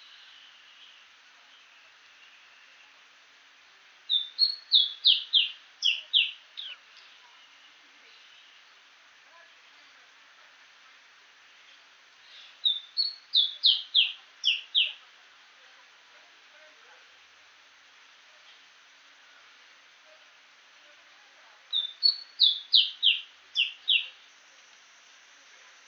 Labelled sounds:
Splendid Sunbird (Cinnyris coccinigastrus)
- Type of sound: song